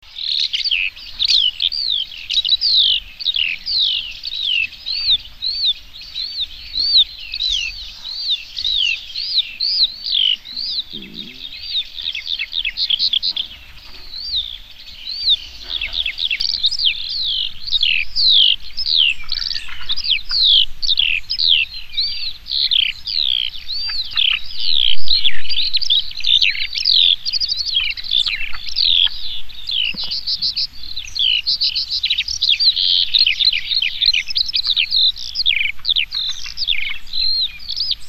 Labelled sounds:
Eurasian Skylark (Alauda arvensis)
- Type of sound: song
- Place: Supinkulma, Iitti, Finland
- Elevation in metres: 120
- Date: 1985-07-07